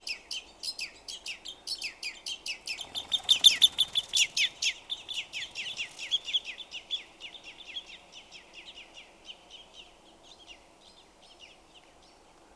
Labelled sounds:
Parrot Crossbill (Loxia pytyopsittacus)
- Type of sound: begging call, call, flight call
- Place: Kåddis, Umeå, Västerbottens län, Sweden
- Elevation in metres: 60
- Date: 2018-07-17 09:00
- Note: Presumed family group with juveniles being fed. Habitat dry pine forest heath